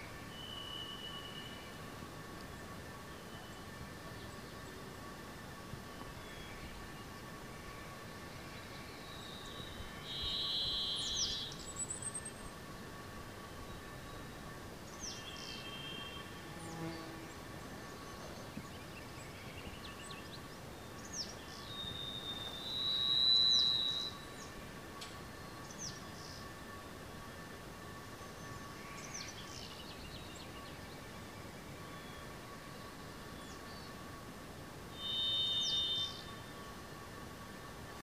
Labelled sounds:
Boreal Chickadee (Poecile hudsonicus)